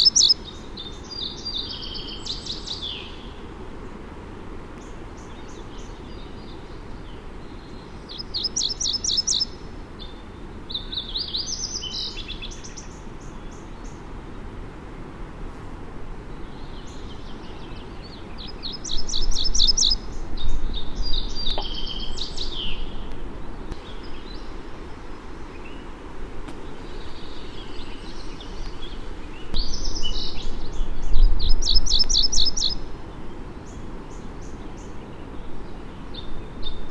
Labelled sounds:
MacGillivray's Warbler (Geothlypis tolmiei)
- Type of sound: song